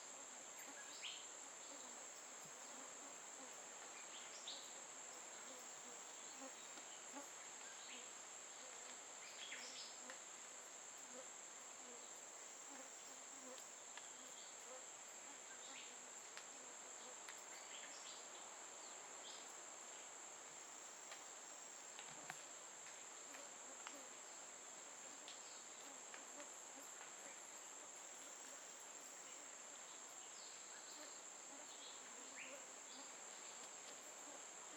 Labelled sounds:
Melanesian Whistler (Pachycephala chlorura)
- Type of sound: song